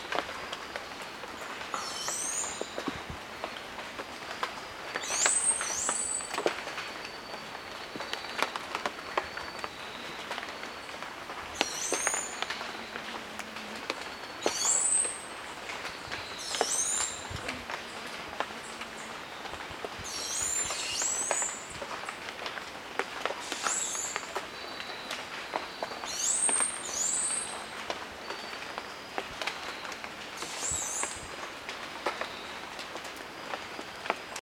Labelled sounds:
Olive-backed Tanager (Mitrospingus oleagineus)
- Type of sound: call